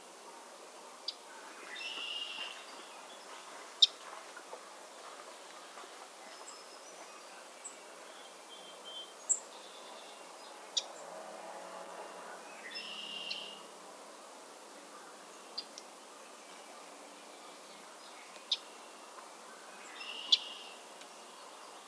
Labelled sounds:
Wilson's Warbler (Cardellina pusilla)